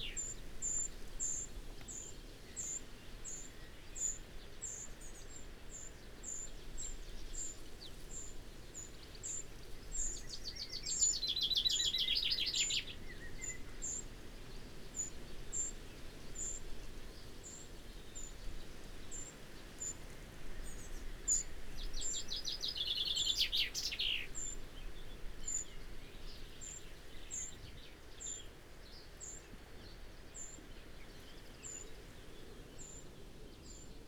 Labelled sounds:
Eurasian Wren (Troglodytes troglodytes)